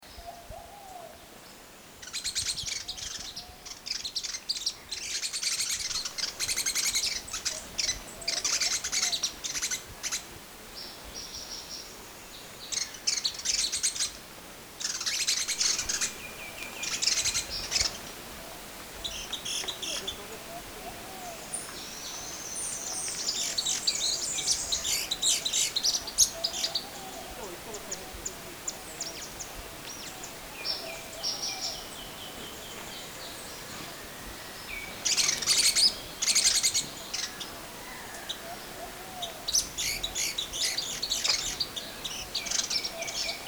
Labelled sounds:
Ornate Flycatcher (Myiotriccus ornatus)
- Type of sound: call
- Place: Reserva Natural La Planada, Ricaurte, Narino, Colombia
- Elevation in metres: 1400
- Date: 2017-07-30 08:00